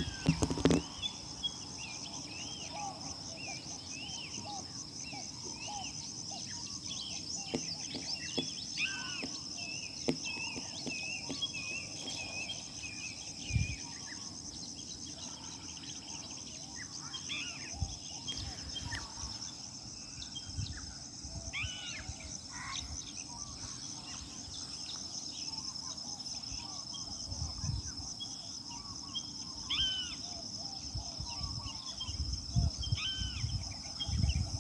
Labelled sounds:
White-browed Crake (Poliolimnas cinereus)
- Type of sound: call